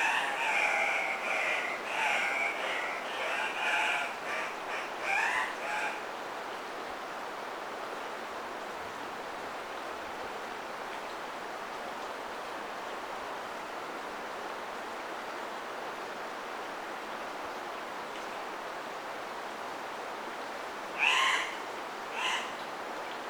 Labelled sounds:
Andean Cock-of-the-rock (Rupicola peruvianus)
- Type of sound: song